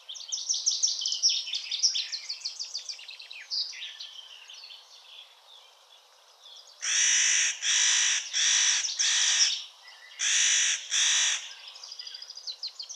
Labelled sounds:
Spotted Nutcracker (Nucifraga caryocatactes)